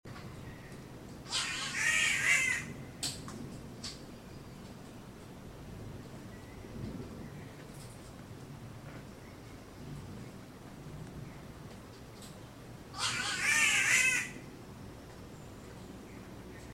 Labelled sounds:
Spotted Catbird (Ailuroedus maculosus)
- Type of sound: call
- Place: Cassowary House, Kuranda, Queensland, Australia
- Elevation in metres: 360
- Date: 2013-12-20 07:00
- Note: Two of the usual yowling scolding call